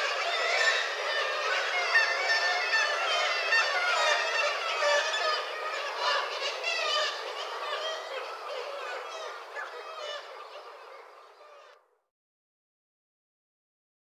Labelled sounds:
Black-legged Kittiwake (Rissa tridactyla)